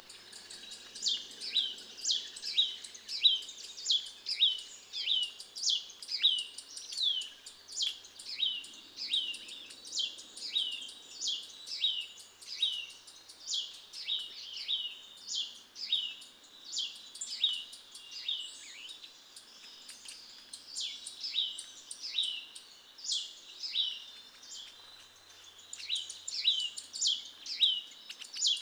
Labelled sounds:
Hutton's Vireo (Vireo huttoni)
- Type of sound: song
- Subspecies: stephensi
- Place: Mex DF entrance Desierto de los Leones, Mexico
- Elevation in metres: 2900
- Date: 2023-07-05 09:01